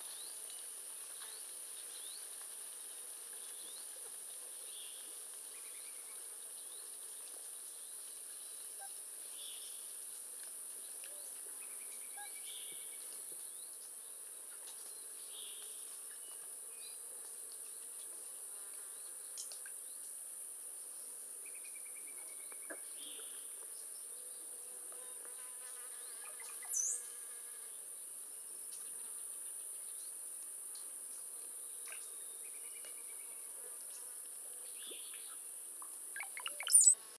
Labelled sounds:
Brown-headed Cowbird (Molothrus ater)
- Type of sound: song